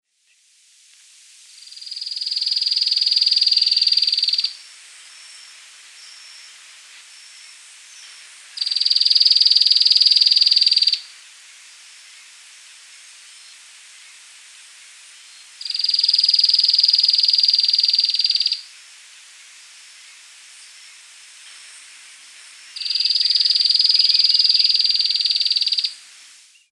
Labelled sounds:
Streak-capped Antwren (Terenura maculata)
- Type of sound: call
- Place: PN Foz do Iguazu, Parana, Brazil
- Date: 1993-11-12